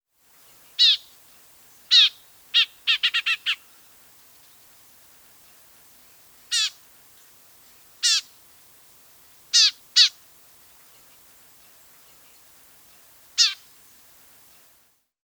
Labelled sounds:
Bell's Vireo (Vireo bellii)
- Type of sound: call
- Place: Border Field State Park, Tijuana River Valley, San Diego County, California, United States
- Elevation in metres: 10
- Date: 2023-08-16 06:10